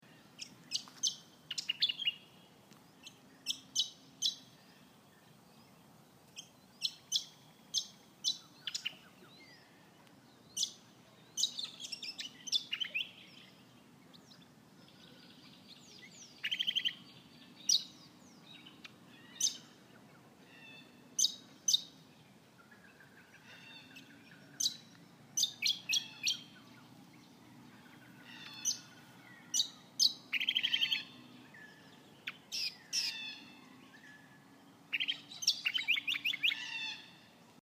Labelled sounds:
Brown Honeyeater (Lichmera indistincta)
- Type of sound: call, song
- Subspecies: indistincta
- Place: Fairbridge Village, nr Pinjarra, Australia
- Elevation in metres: 20
- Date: 2016-07-28 07:00
- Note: Typical dawn chorus song